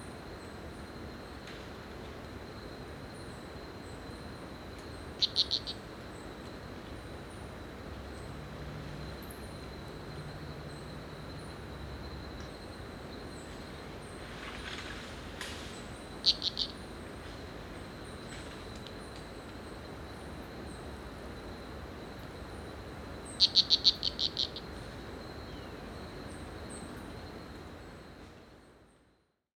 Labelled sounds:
Pouched Frog (Assa darlingtoni)
- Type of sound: advertisement call